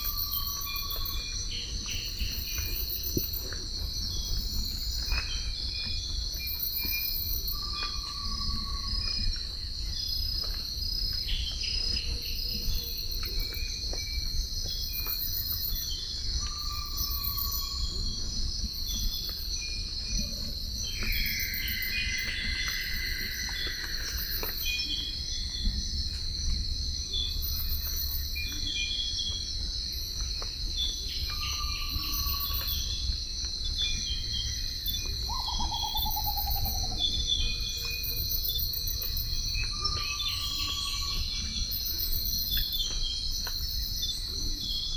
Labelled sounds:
Rufous Potoo (Nyctibius bracteatus)
- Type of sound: song